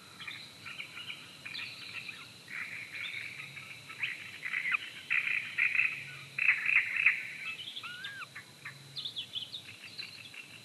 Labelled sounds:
Great Reed Warbler (Acrocephalus arundinaceus)
- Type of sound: song